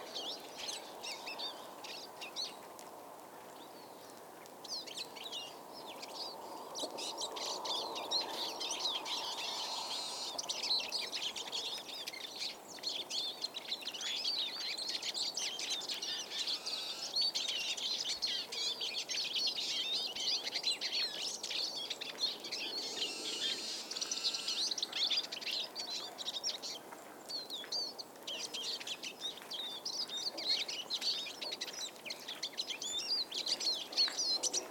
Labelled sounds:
Eurasian Siskin (Spinus spinus)
- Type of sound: call